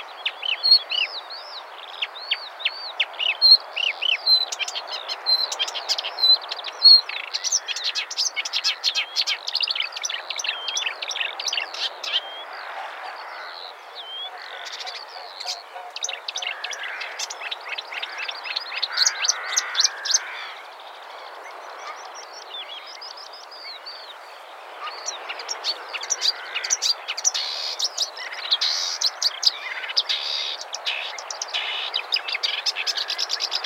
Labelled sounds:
Marsh Warbler (Acrocephalus palustris)
- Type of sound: song